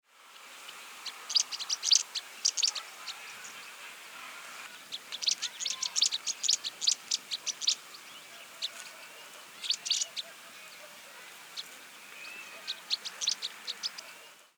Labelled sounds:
Levaillant's Cisticola (Cisticola tinniens)
- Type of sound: call
- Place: Langebaan Country Estate, Western Cape, South Africa
- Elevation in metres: 10
- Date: 2017-05-01 16:30
- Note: Conversational-type calls between a pair in a bush next to a dam